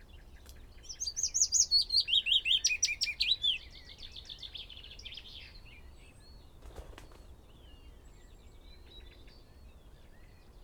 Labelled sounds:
Willow Warbler (Phylloscopus trochilus)
- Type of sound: song